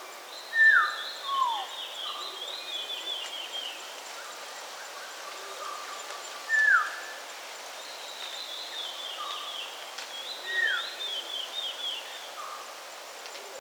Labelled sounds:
Hooded Pitohui (Pitohui dichrous)
- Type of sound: call